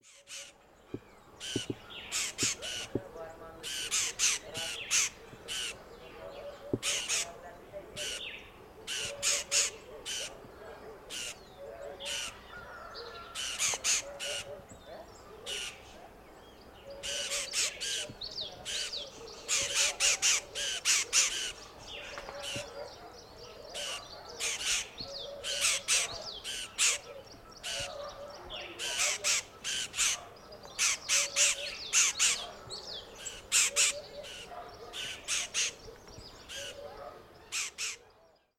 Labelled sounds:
Rattling Cisticola (Cisticola chiniana)
- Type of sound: call
- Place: Haile Resort, Lake Ziway, Ethiopia
- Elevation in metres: 1600
- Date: 2019-04-01 06:30
- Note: Two birds seen; one carrying food and calling